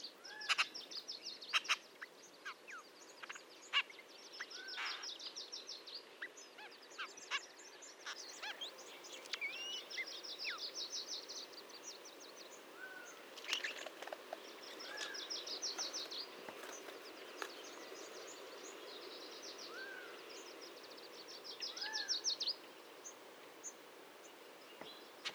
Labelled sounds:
Bullock's Oriole (Icterus bullockii)